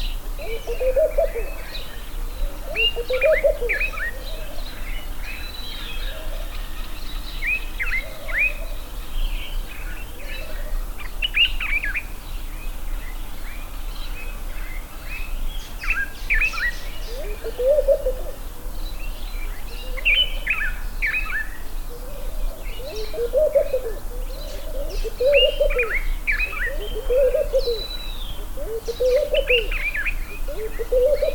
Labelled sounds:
Laughing Dove (Spilopelia senegalensis)
- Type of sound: song